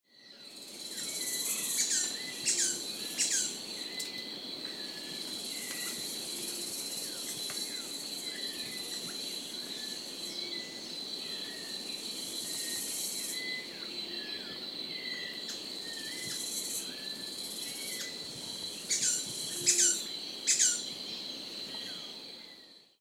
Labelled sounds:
Slaty-capped Flycatcher (Leptopogon superciliaris)
- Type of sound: song
- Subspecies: superciliaris
- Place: El Progreso, Zumba, Zamora Chinchipe, Ecuador
- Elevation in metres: 1500
- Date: 2016-10-08 08:00